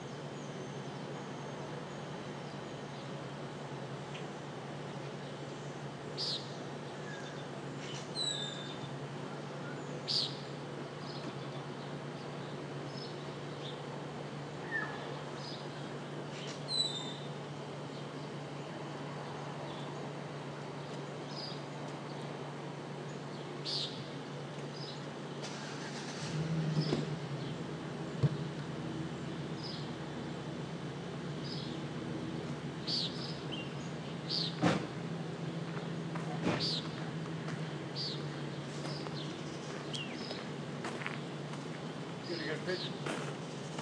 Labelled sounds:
Common Nighthawk (Chordeiles minor)
- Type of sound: flight call